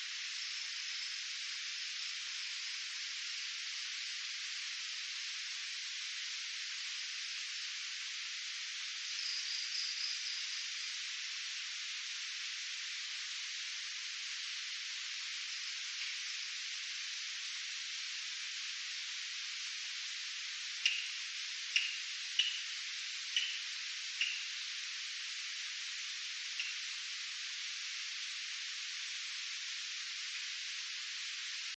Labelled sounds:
Black-backed Woodpecker (Picoides arcticus)